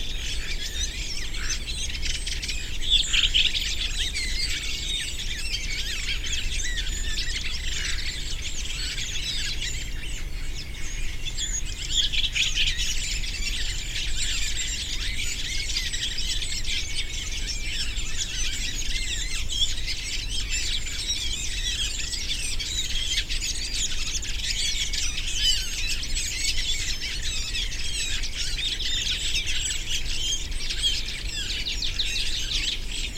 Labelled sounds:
Redwing (Turdus iliacus)
- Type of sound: call